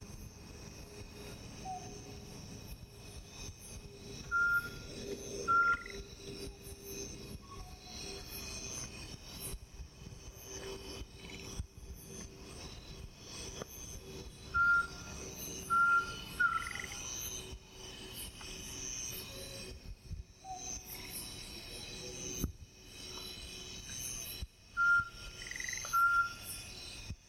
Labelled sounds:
Mountain Scops Owl (Otus spilocephalus)
- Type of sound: call
- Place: Bukit Fraser, Raub, Pahang, Malaysia
- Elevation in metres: 1300
- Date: 2017-08-29 00:00